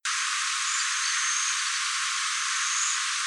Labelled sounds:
Scarce Swift (Schoutedenapus myoptilus)
- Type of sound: call
- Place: Ukami Forest, Udzungwa Mts, Iringa Region, Tanzania
- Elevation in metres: 1400
- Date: 2003-01-02
- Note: Only uploading this poor quality recording because the species is rarely recorded and because it is possible semi-rare species - threatened by shrinking habitat all over Africa. In addition, would not be surprised if this is a cryptic species complex - simply due to the fragmented distribution